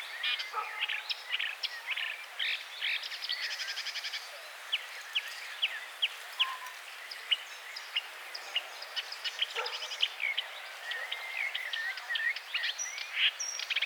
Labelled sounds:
Marsh Warbler (Acrocephalus palustris)
- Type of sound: song